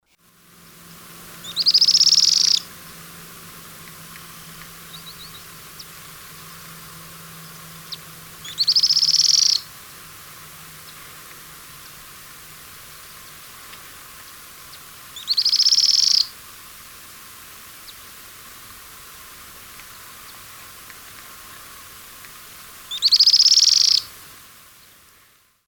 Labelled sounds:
Streak-backed Canastero (Asthenes wyatti)
- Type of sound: call
- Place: Pichincha: 2 km E of Calacalí, Ecuador
- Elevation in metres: 2900